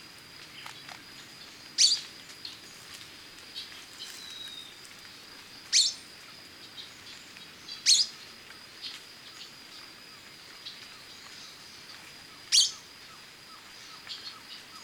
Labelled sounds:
Restinga Tyrannulet (Phylloscartes kronei)
- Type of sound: call